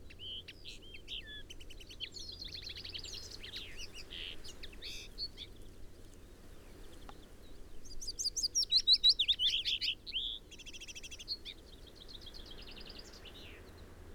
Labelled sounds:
Willow Warbler (Phylloscopus trochilus)
- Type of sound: song